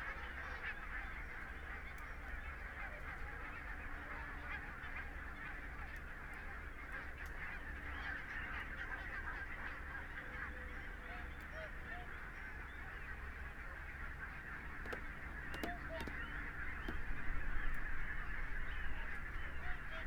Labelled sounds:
Barnacle Goose (Branta leucopsis)